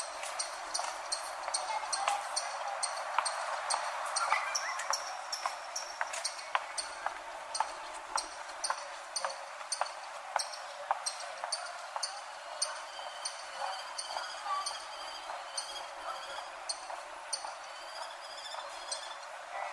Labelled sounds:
Common Kestrel (Falco tinnunculus)